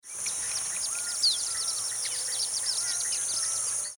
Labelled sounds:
Sick's Swift (Chaetura meridionalis)
- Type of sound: flight call
- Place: Awala-Yalimapo, digue, French Guiana
- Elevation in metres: 2
- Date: 2010-08-07
- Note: first recordings ever made for French Guiana, where a very rare vagrant